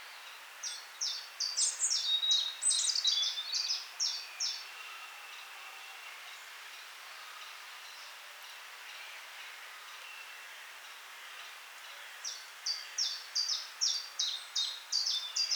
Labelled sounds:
Common Chiffchaff (Phylloscopus collybita)
- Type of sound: song
- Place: Jardin écologique du Jardin des plantes, Paris, Île-de-France, France
- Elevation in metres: 30
- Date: 2019-06-17 19:30
- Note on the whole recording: Bird singing in a mixed oak-hornbeam copse within a public park. Distance: <10m Equipment: Tascam DR-100mkIII + Sennheiser ME-66/K6 + Rycote Super Softie Edits: -12dB high-pass filter at 2500Hz, +3dB amplification